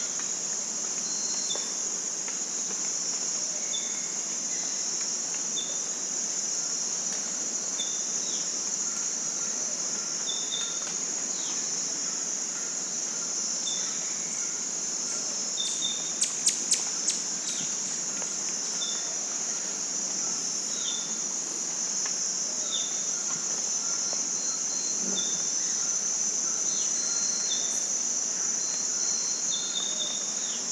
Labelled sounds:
Bicolored Hawk (Accipiter bicolor)
- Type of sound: call